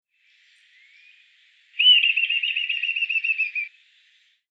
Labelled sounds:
Panamanian Flycatcher (Myiarchus panamensis)
- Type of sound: song
- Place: RNA El Paujil, Santander, Colombia
- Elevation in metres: 310
- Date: 2011-02-03 11:00